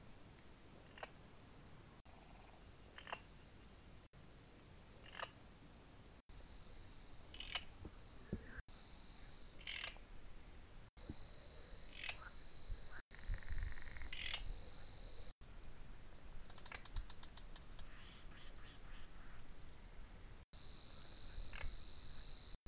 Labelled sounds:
Baillon's Crake (Zapornia pusilla)
- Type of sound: call
- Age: adult
- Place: Arrondissement d'Abbeville (near Ponthoile), Somme, Hauts-de-France, France
- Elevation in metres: 0
- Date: 2021-06-26 00:30
- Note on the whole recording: A compilation file of the Baillon's Crake calls that an individual was utters from a fixed position from 00:30AM to 00:54AM 26.06.2021 (duration of my presence on this site). The individual was exactly at the same place than the individual of this recording (XC690159), which was already utters regular calls from a fixed position